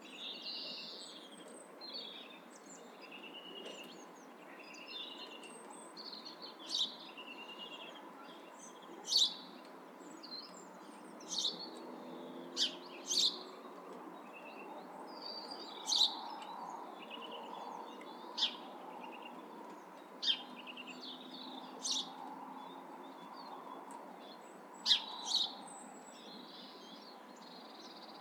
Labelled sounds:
House Sparrow (Passer domesticus)
- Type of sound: call